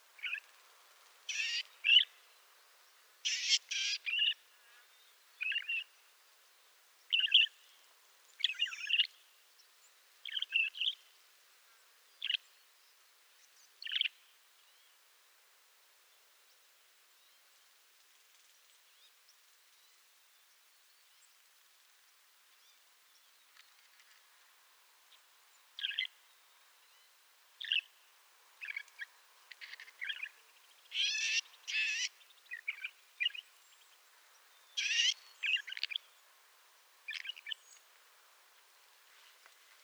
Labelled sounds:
Loggerhead Shrike (Lanius ludovicianus)